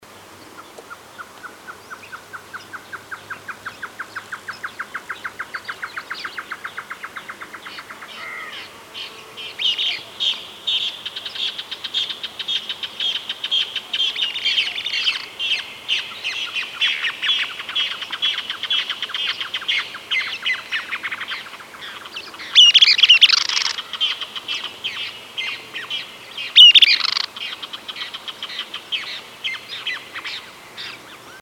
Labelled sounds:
Caatinga Cacholote (Pseudoseisura cristata)
- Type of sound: duet, song
- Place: Lagoa Grande, Pernambuco State, Brazil
- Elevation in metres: 400
- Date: 2001-11-16 16:48
- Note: degraded caatinga